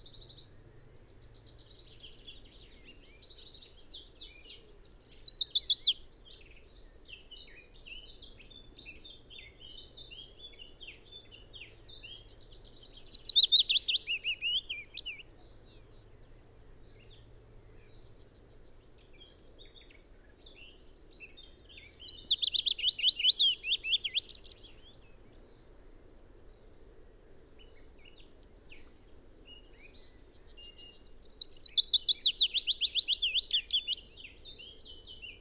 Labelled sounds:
Willow Warbler (Phylloscopus trochilus)
- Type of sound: song